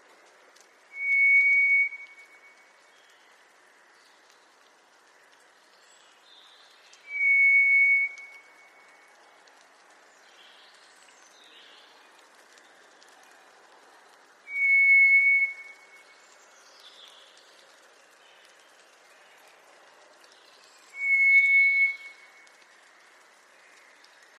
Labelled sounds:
White's Thrush (Zoothera aurea)
- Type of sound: song